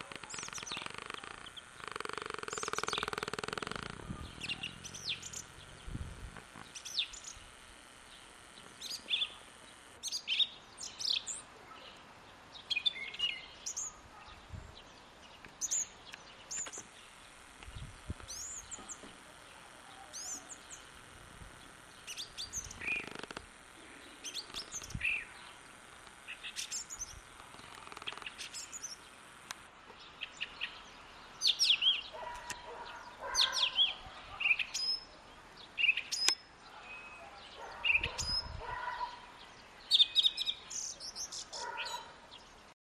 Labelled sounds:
Song Thrush (Turdus philomelos)
- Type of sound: song